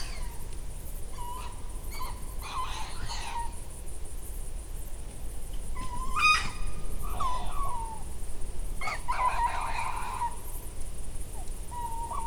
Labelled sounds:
Tawny Owl (Strix aluco)